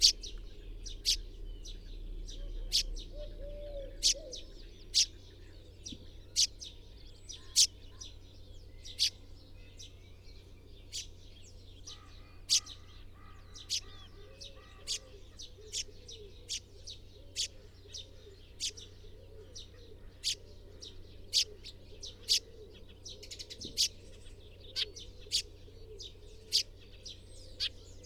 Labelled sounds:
Eurasian Tree Sparrow (Passer montanus)
- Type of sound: call
- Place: Ryedale District (near Helperthorpe), North Yorkshire, England, United Kingdom
- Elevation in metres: 80
- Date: 2017-03-24 05:08